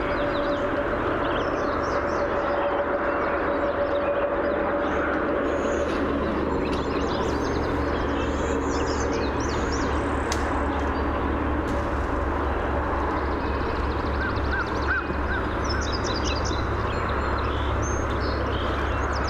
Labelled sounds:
Blue-winged Warbler (Vermivora cyanoptera)
- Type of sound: song